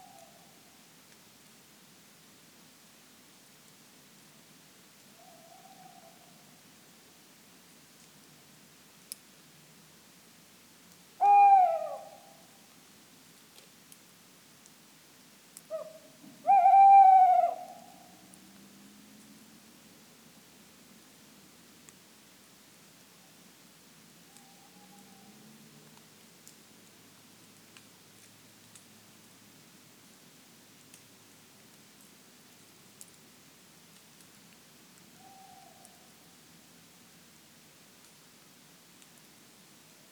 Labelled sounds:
Tawny Owl (Strix aluco)
- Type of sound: song